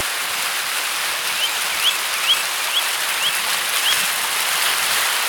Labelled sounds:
Pacific Golden Plover (Pluvialis fulva)
- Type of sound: call
- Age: adult
- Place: Lowanatom, Vanuatu
- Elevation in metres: 10
- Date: 2020-11-09 18:16